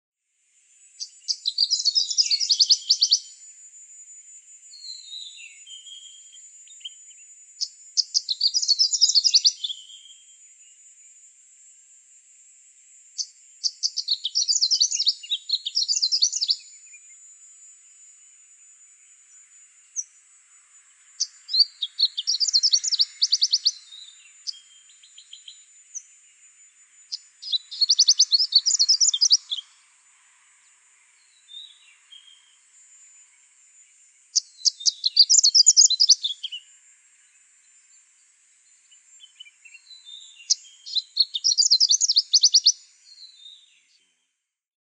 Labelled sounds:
White-bellied Sunbird (Cinnyris talatala)
- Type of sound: song
- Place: Popa Falls, Namibia
- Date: 2016-11-18 5:45